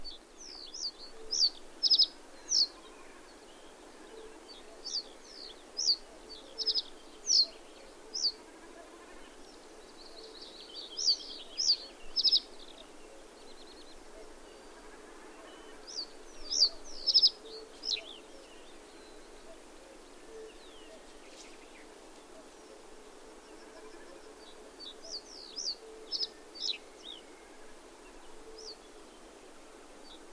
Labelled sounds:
Common Reed Bunting (Emberiza schoeniclus)
- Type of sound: song
- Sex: male
- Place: Mścichy, Gmina Radziłów, grajewski, podlaskie, Poland
- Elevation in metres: 100
- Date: 2019-04-30 18:30